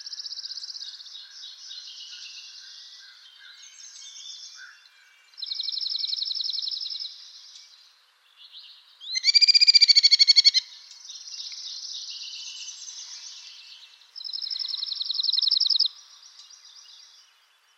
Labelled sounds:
Merlin (Falco columbarius)
- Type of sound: call